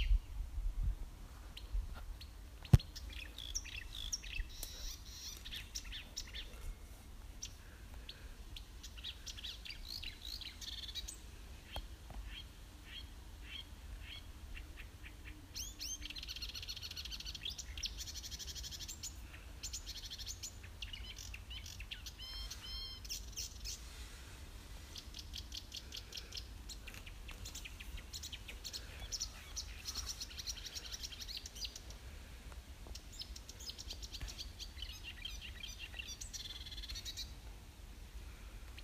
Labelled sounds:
Marsh Warbler (Acrocephalus palustris)
- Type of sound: song